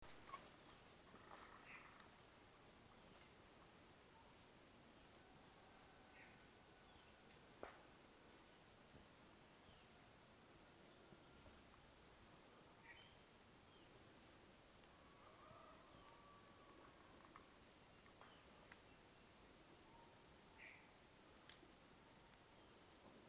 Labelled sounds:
Slate-colored Solitaire (Myadestes unicolor)
- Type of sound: call, song
- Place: Chelemha Private Reserve, Alta Verapaz, Guatemala
- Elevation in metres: 2300
- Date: 2015-03-19 07:30